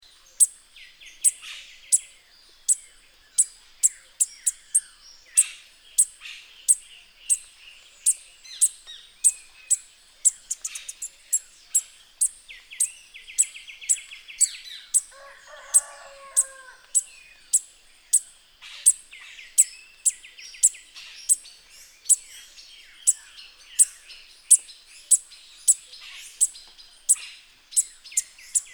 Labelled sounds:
Green-and-gold Tanager (Tangara schrankii)
- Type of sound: dawn song
- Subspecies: schrankii
- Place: Paquisha, Zamora-Chinchipe, Ecuador
- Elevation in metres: 850
- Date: 2011-08-11 06:15
- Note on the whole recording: natural vocalization; dawn song from a bird sitting on an exposed perch